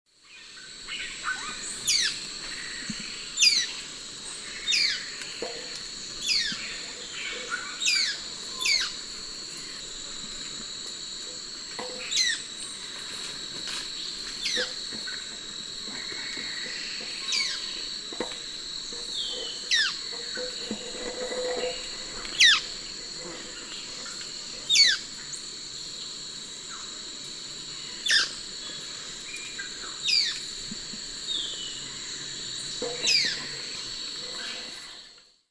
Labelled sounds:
Ochre-bellied Flycatcher (Mionectes oleagineus)
- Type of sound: begging call
- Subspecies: oleagineus
- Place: Napo: Río Hollín 17 road km NE Archidona, Ecuador
- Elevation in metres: 750